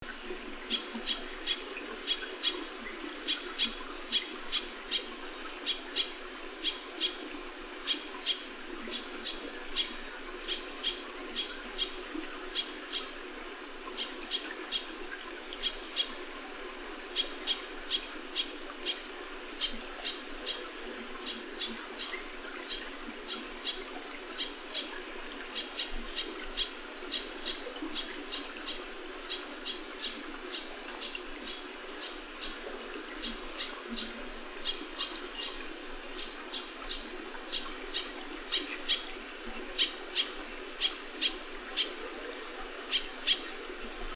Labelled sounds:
Little Spiderhunter (Arachnothera longirostra)
- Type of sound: call
- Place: Tambdi Surla, Bhagwan Mahaveer Wildlife Sanctuary, Goa, India
- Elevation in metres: 190
- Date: 2009-05-24 08:10